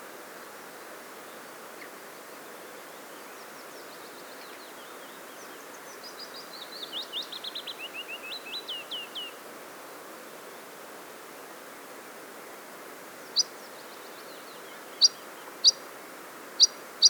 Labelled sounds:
Bluethroat (Luscinia svecica)
- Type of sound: song